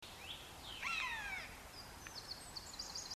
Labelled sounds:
Common Buzzard (Buteo buteo)
- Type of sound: flight call
- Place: Königstuhl Heidelberg, Germany
- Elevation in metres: 550
- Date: 2019-05-24 14:12